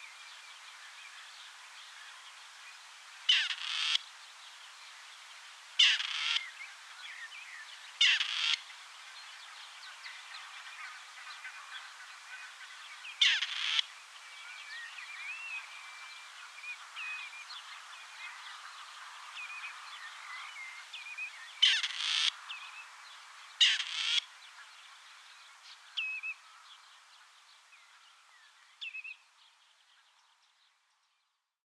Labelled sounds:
Grey Partridge (Perdix perdix)
- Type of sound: song